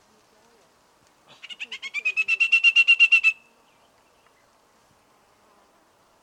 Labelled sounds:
Mauritius Cuckooshrike (Lalage typica)
- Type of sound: song
- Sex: male
- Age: adult
- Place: Chamarel, Rivière Noire District, Mauritius
- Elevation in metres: 550
- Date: 2019-11-10 12:30